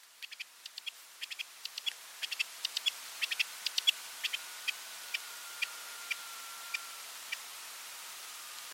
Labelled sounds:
Rock Partridge (Alectoris graeca)
- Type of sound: song
- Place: La Salette-Fallavaux, Isère, Auvergne-Rhône-Alpes, France
- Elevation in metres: 1900
- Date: 2014-05-04 09:00